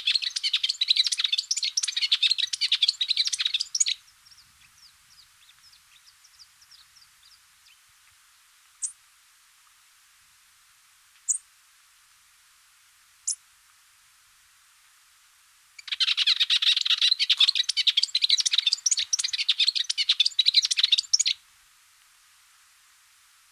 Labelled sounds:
Scarlet-bellied Mountain Tanager (Anisognathus igniventris)
- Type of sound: song